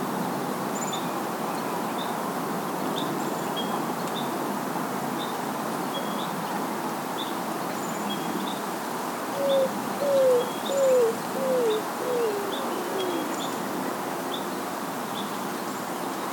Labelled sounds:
Greater Roadrunner (Geococcyx californianus)
- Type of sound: call